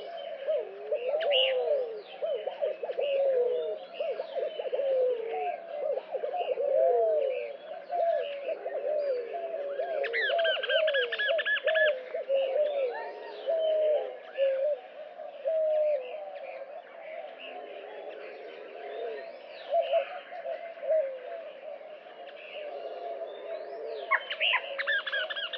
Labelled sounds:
Red-billed Pigeon (Patagioenas flavirostris)